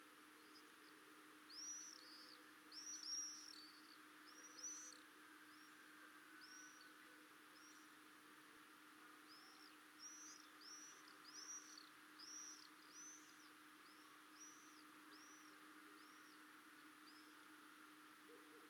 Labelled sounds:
Common Swift (Apus apus)
- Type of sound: flight call
- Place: Casa Vilanova, Barcelona, Catalunya, Spain
- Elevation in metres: 20
- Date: 2020-04-05 08:07